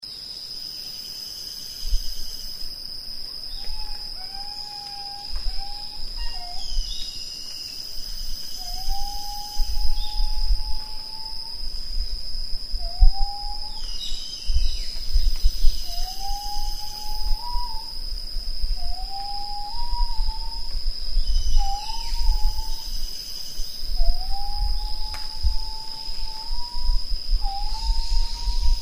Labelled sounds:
Taiwan Green Pigeon (Treron formosae)
- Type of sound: song
- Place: Lanyu Township, Taitung County, Taiwan Province, Taiwan
- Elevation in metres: 70
- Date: 2015-04-11 08:31